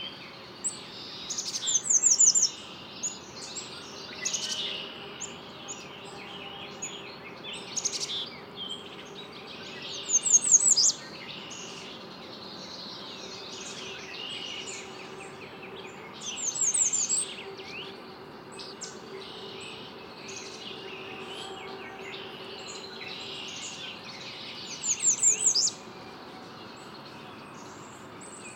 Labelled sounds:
American Redstart (Setophaga ruticilla)
- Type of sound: song